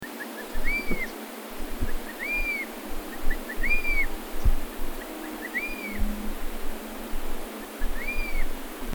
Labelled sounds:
Black Hawk-Eagle (Spizaetus tyrannus)
- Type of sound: flight call
- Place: Serra do Lopo, Extrema, Minas Gerais State, Brazil
- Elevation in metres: 1600
- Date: 2013-03-30 11:30